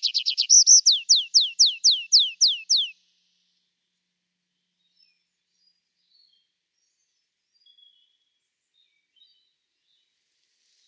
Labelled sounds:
Tree Pipit (Anthus trivialis)
- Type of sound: song